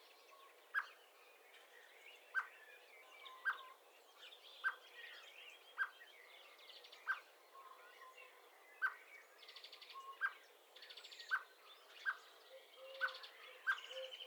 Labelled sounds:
Common Blackbird (Turdus merula)